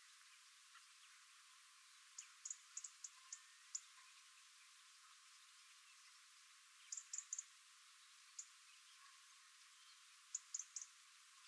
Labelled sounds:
European Robin (Erithacus rubecula)
- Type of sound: call